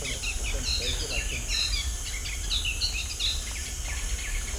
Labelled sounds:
Hairy-backed Bulbul (Tricholestes criniger)
- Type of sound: song
- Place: Panti Bird Sanctuary, Johor, Malaysia
- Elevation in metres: 10
- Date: 2022-05-29 08:48